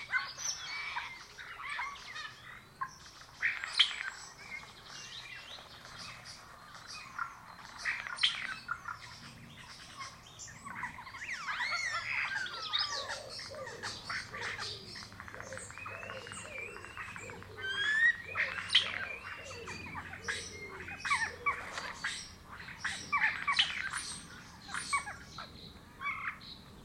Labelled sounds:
Common Starling (Sturnus vulgaris)
- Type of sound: song